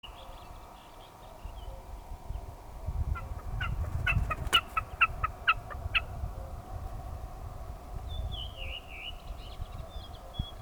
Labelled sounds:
Common Snipe (Gallinago gallinago)
- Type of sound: call, song
- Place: Purovsky District, Yamalo-Nenets Autonomous Okrug, Russian Federation
- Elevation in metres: 120
- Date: 2018-06-09 22:30